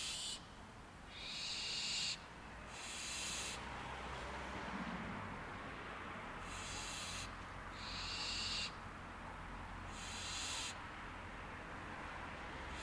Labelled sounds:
Western Barn Owl (Tyto alba)